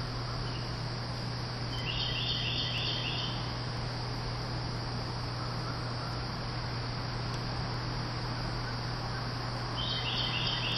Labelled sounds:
Carolina Wren (Thryothorus ludovicianus)
- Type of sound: song